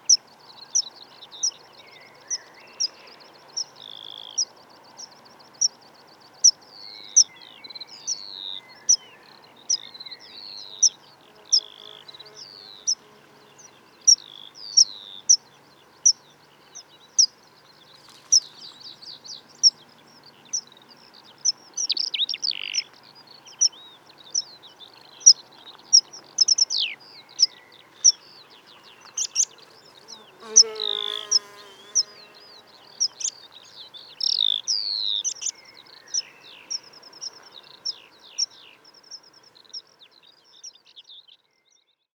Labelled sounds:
Meadow Pipit (Anthus pratensis)
- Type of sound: alarm call